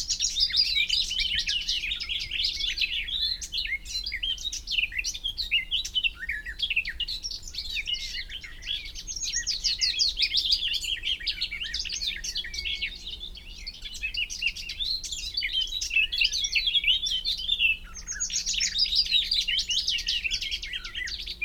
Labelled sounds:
Garden Warbler (Sylvia borin)
- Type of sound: song